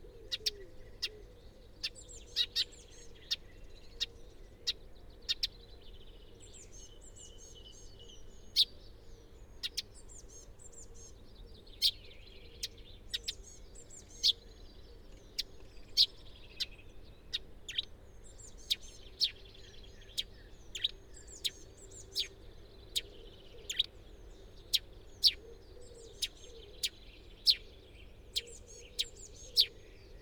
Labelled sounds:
Eurasian Tree Sparrow (Passer montanus)
- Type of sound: song